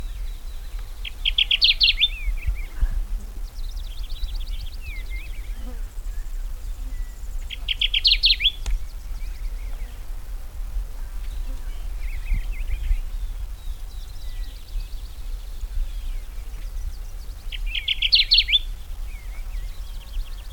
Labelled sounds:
Kirtland's Warbler (Setophaga kirtlandii)
- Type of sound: song
- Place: Michigan, Mack Lake, United States
- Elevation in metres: 300
- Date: 2008-06-27 11:00